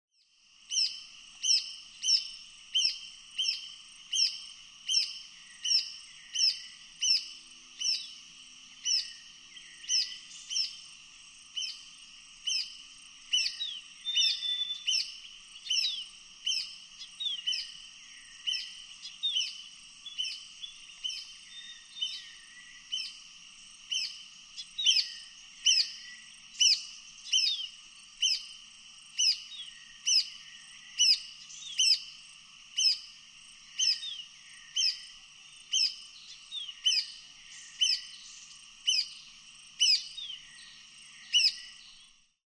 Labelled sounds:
Naked-faced Barbet (Gymnobucco calvus)
- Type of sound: call
- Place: Nyamibe Forest (Bonkro), Ghana
- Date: 2022-03-21 07:00